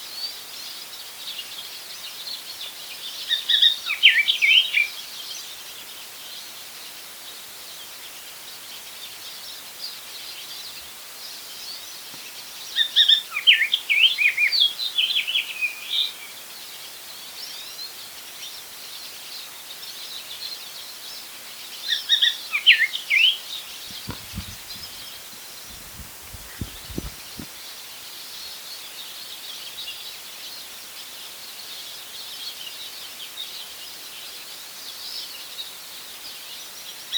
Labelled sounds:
Bullock's Oriole (Icterus bullockii)
- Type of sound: song, many
- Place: Oasis, Mono County, California, United States
- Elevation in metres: 1500
- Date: 2021-05-19 09:30